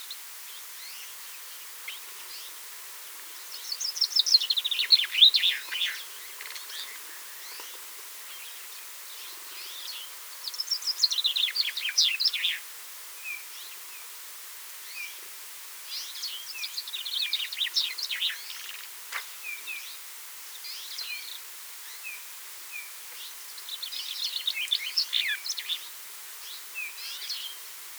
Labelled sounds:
Common Chaffinch (Fringilla coelebs)